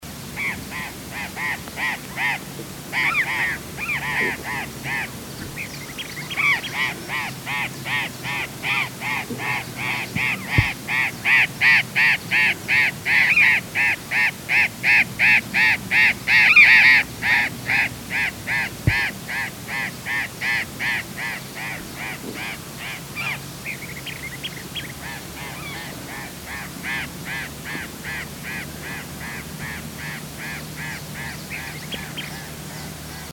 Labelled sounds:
Burrowing Parrot (Cyanoliseus patagonus)
- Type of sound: call
- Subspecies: andinus
- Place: Tucumán: Quilmes road, Argentina
- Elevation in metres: 1777
- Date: 2019-11-05 05:59